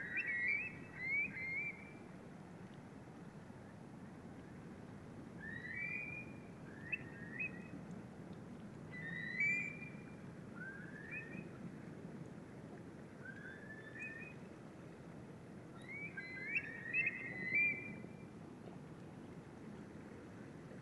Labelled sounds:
Eurasian Curlew (Numenius arquata)
- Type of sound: nocturnal flight call